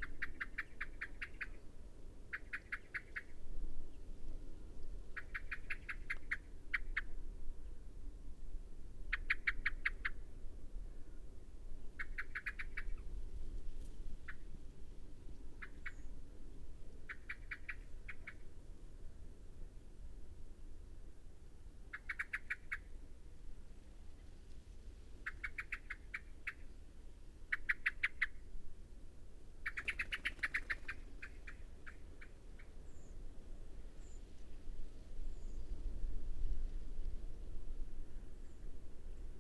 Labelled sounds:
Common Blackbird (Turdus merula)
- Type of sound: call